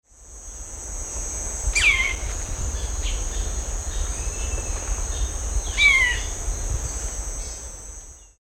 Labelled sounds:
Slate-colored Grosbeak (Saltator grossus)
- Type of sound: call
- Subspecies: saturatus
- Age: juvenile
- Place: Esmeraldas: Playa de Oro, village and vicinity, Río Santiago, Ecuador
- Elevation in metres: 60